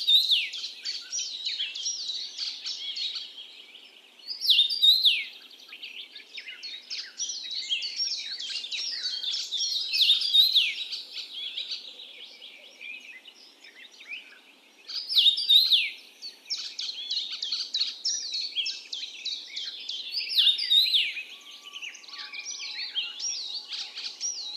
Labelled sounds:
Common Rosefinch (Carpodacus erythrinus)
- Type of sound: song